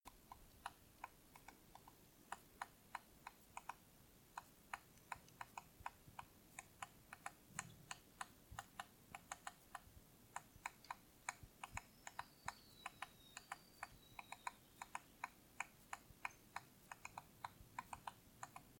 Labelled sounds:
Mottled Piculet (Picumnus nebulosus)
- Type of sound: drumming
- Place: São Francisco de Paula, Rio Grande do Sul, Brazil
- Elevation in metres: 850
- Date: 2018-08-03 09:30